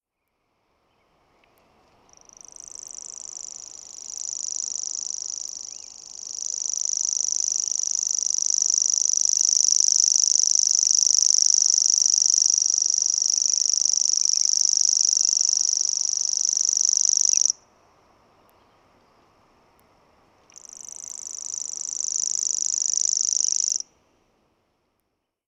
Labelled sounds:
Common Grasshopper Warbler (Locustella naevia)
- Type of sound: song
- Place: Skäggheden, Falun Municipality, Dalarnas län, Sweden
- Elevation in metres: 140
- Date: 2020-06-02 23:00